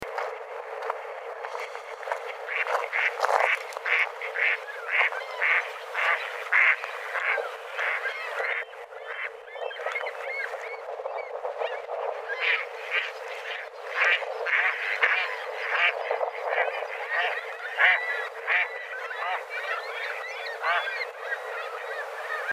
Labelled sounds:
Mallard (Anas platyrhynchos)
- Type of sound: call, flight call
- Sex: female, male
- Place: Laramie, Albany, Wyoming, United States
- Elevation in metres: 2200
- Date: 2013-03-17 09:00